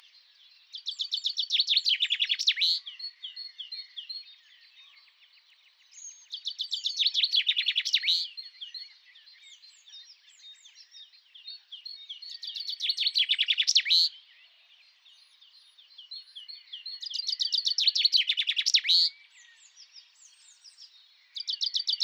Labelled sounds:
Common Chaffinch (Fringilla coelebs)
- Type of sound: song
- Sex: male
- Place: Mézières-en-Brenne, Indre, Centre-Val de Loire, France
- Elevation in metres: 110
- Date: 2021-04-13 07:00